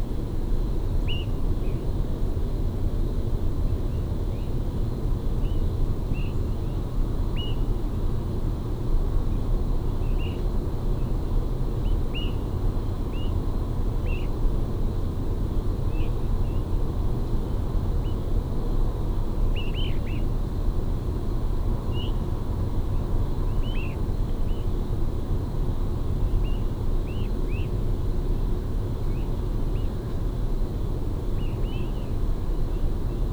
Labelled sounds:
Swainson's Thrush (Catharus ustulatus)
- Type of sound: nocturnal flight call
- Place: Elkins Park, PA, United States
- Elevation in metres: 60
- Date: 2013-09-15 05:56